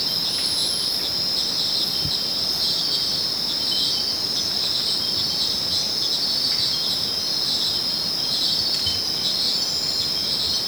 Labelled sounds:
Spectacled Owl (Pulsatrix perspicillata)
- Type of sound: call